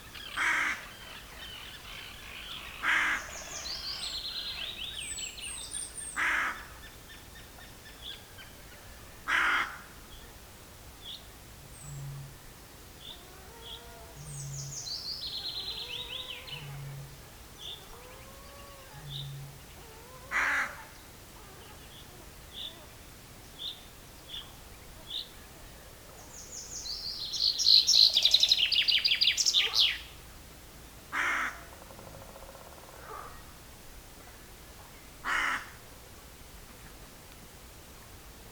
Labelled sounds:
Hooded Crow (Corvus cornix)
- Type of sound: call